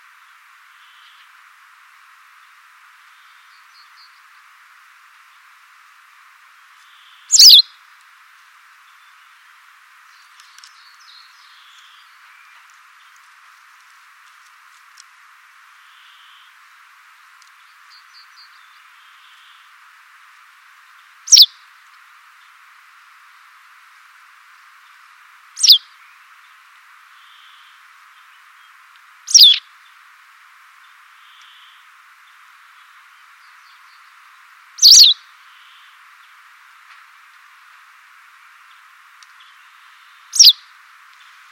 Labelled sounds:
White Wagtail (Motacilla alba)
- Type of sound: call